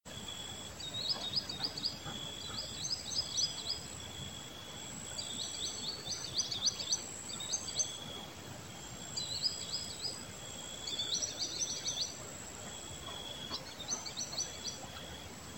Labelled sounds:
Green Sandpiper (Tringa ochropus)
- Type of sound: flight call
- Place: Sikirevci, Općina Sikirevci, Brodsko-posavska županija, Croatia
- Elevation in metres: 80
- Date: 2021-08-07 19:30
- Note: 5 birds flying over